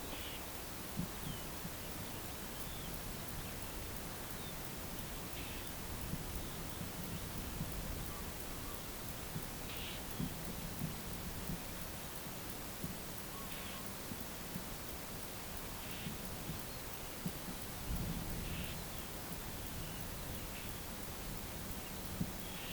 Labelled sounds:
Common Whitethroat (Curruca communis)
- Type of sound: alarm call